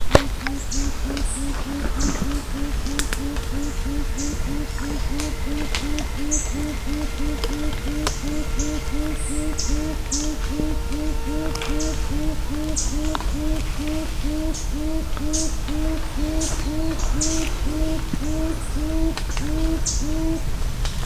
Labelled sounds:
Grey-fronted Quail-Dove (Geotrygon caniceps)
- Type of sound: song
- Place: Los Hondones (approximate), Matanzas Province, Cuba
- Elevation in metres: 10
- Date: 2014-02-24 10:00